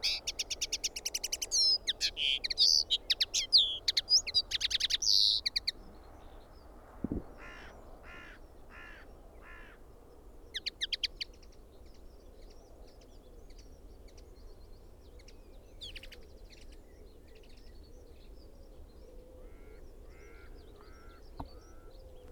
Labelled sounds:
Common Linnet (Linaria cannabina)